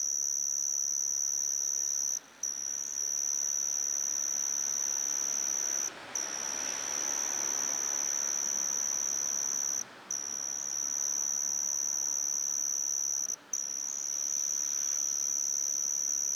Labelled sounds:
Polionemobius taprobanense
- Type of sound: calling song